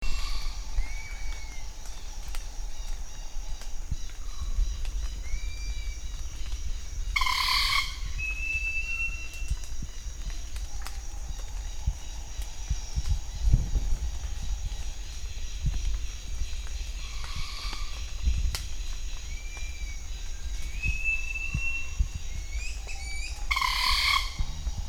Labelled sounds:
Rufous-sided Broadbill (Smithornis rufolateralis)
- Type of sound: call
- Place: North-Kivu, Congo (Democratic Republic)
- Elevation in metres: 600
- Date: 2018-10-11 08:00
- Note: Recorded in dense primary lowland rainforest